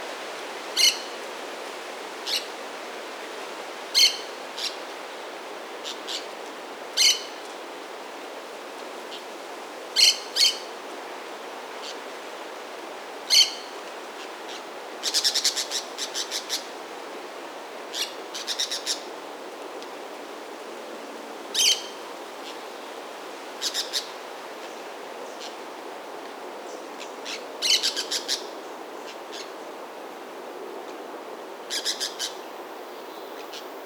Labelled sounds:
Orange-chinned Parakeet (Brotogeris jugularis)
- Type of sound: call
- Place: Metropolitan Park, Panama city, Panama
- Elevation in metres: 100
- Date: 2019-01-29 09:00